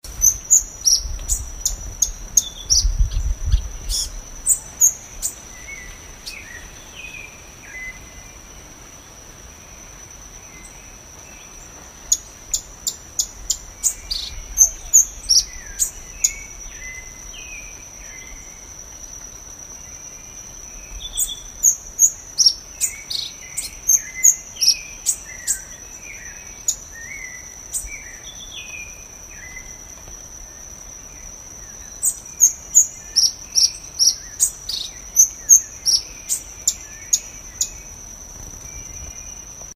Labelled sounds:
Scaly-breasted Hummingbird (Phaeochroa cuvierii)
- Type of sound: song
- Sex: male
- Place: Arenal Observatory Lodge, Fortuna, Costa Rica
- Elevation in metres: 750
- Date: 2016-07-26 16:00
- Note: Singing from about 5ft away perched in the middle of a small tree just about eye level. Would occasionally fly out to battle another hummer and then return to perch. Did not seem bothered by our presence